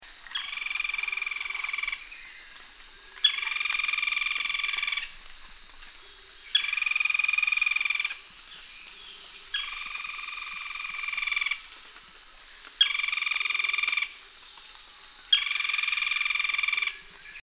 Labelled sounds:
Olive-backed Foliage-gleaner (Automolus infuscatus)
- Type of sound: song
- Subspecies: infuscatus
- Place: Yasuní Research Station, Parque Nacional Yasuní, Orellana, Ecuador
- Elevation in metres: 250
- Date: 2011-01-12 08:10